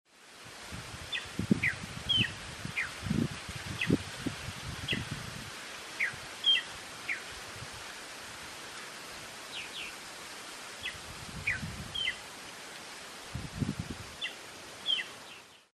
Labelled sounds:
Long-tailed Mockingbird (Mimus longicaudatus)
- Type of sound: song
- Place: La Victoria (near Simoras), Macara, Loja, Ecuador
- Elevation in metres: 550
- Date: 2021-10-22 07:00